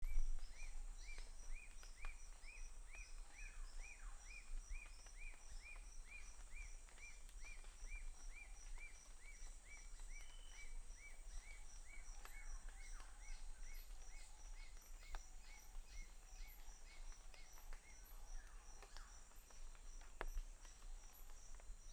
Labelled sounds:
Grey-cheeked Nunlet (Nonnula frontalis)
- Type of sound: song
- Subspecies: frontalis
- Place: Sonsón, Antioquia, Colombia
- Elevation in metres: 360
- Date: 2015-02-15 17:30
- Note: Natural Recording, unmodified. Bird singing from a viny treetop tangle, 8-10m height